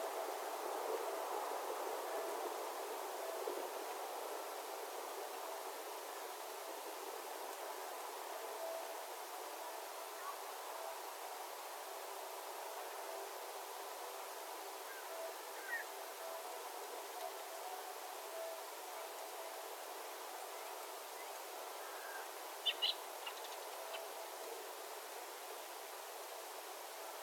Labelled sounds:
Eurasian Tree Sparrow (Passer montanus)